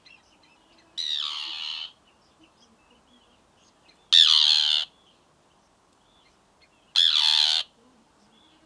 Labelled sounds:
Arctic Tern (Sterna paradisaea)
- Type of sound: call, flight call
- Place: Flatey Island, Iceland
- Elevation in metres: 0
- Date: 2018-07-17 12:00